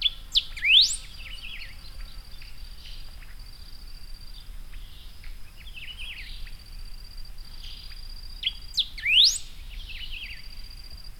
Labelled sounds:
Golden-billed Saltator (Saltator aurantiirostris)
- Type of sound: song